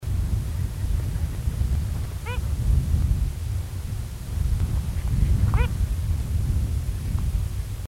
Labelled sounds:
Wilson's Phalarope (Phalaropus tricolor)
- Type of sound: flight call
- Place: Jujuy: Laguna de Pozuelo, Argentina
- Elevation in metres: 3680
- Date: 2009-03-21 11:10
- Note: Tape ref. B 230, 235